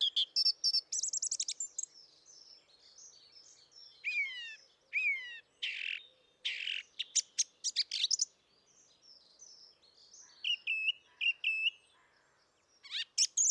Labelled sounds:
Song Thrush (Turdus philomelos)